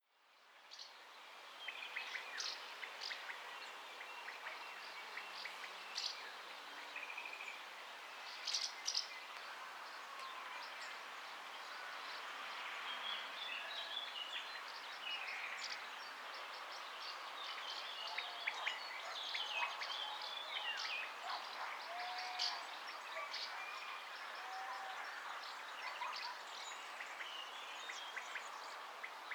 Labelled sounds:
Common Quail (Coturnix coturnix)
- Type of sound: call
- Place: Sant'Egidio alla Vibrata, TE, Italy
- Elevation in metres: 240
- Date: 2017-05-18 07:30